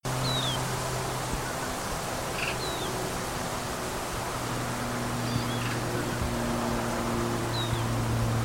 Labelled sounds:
Eurasian Siskin (Spinus spinus)
- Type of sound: flight call
- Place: Gedser, Kroghage, Denmark
- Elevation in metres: 3
- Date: 2017-11-04 09:09